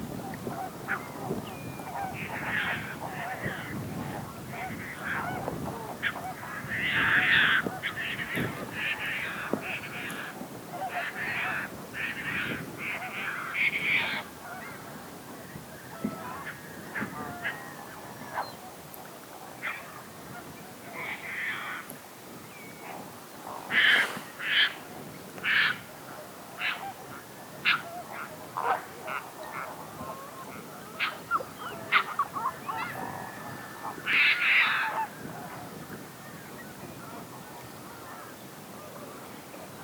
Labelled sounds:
Caspian Tern (Hydroprogne caspia)
- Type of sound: call
- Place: Dakhlet Nouadhibou, Mauritania
- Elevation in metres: 0
- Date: 2017-01-17 18:42